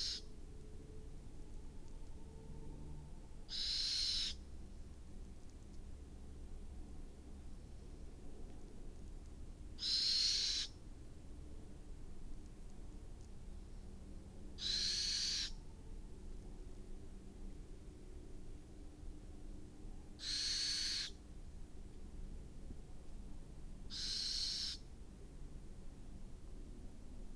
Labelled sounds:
Little Owl (Athene noctua)
- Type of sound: call